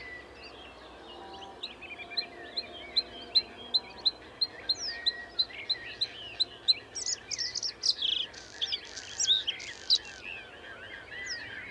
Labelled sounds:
Bluethroat (Luscinia svecica)
- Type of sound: song